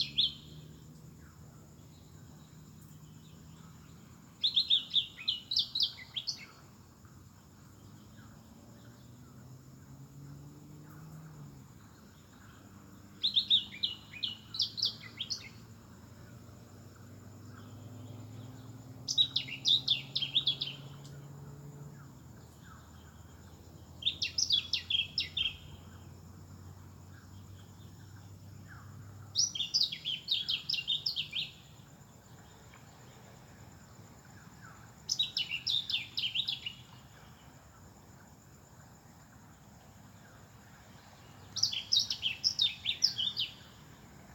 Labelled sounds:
Lemon-bellied Flyrobin (Microeca flavigaster)
- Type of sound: dawn song